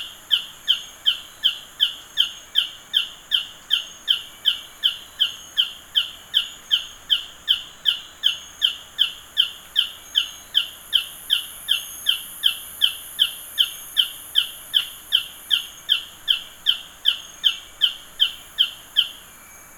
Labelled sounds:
Choco Tapaculo (Scytalopus chocoensis)
- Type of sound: song